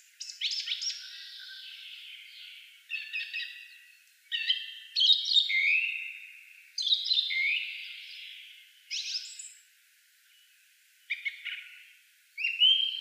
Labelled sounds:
Song Thrush (Turdus philomelos)
- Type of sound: song